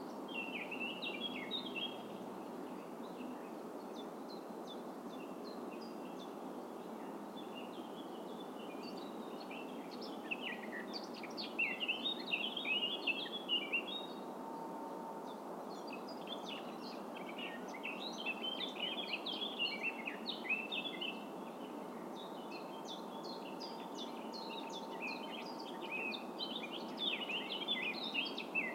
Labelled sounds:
Eurasian Blackcap (Sylvia atricapilla)
- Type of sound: song